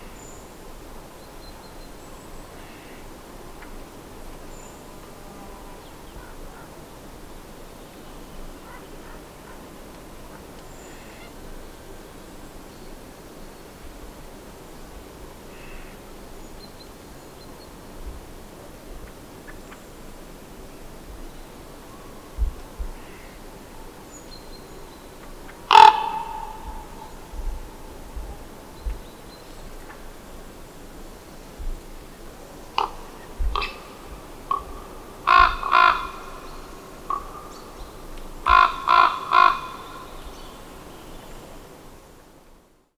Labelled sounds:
Northern Raven (Corvus corax)
- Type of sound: call